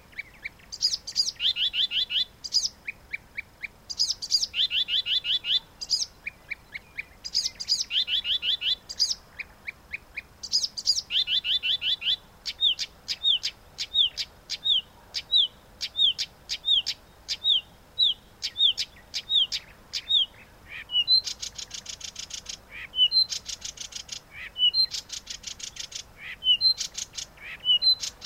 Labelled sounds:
Blyth's Reed Warbler (Acrocephalus dumetorum)
- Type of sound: song